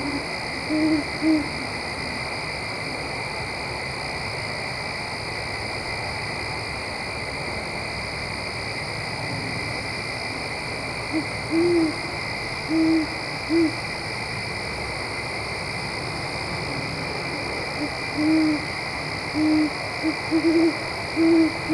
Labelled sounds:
Great Horned Owl (Bubo virginianus)
- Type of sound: call